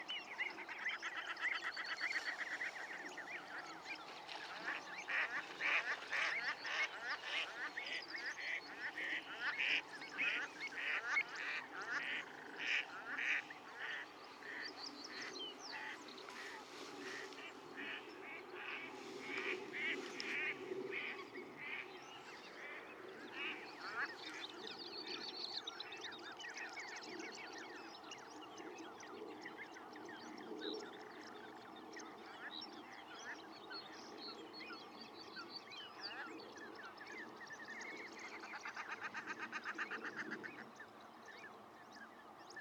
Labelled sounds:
Common Shelduck (Tadorna tadorna)
- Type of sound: call, song
- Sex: female, male
- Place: Arrondissement d'Arles (near Arles), Bouches-du-Rhône, Provence-Alpes-Côte d'Azur, France
- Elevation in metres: 0
- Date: 2023-03-31 08:30